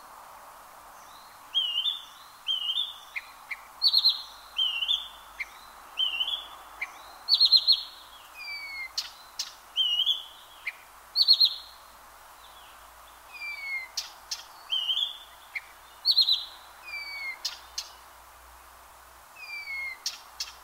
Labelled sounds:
Blyth's Reed Warbler (Acrocephalus dumetorum)